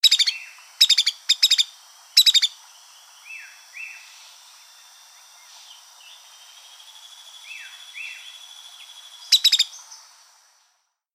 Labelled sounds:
Fork-tailed Tody-Tyrant (Hemitriccus furcatus)
- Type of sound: call
- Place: Perequê - Angra dos Reis - RJ, Brazil
- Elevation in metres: 10
- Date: 2015-12-11 08:30
- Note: same ind. as XC294563, dense viney tangles on roadside within degraded Atlantic lowland evergreen forest